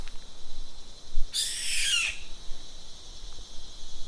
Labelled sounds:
Yellow-headed Caracara (Milvago chimachima)
- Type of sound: call
- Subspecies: chimachima
- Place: Itatiaia National Park. Agulhas Negras road, Brazil
- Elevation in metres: 2100
- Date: 2019-03-27 10:00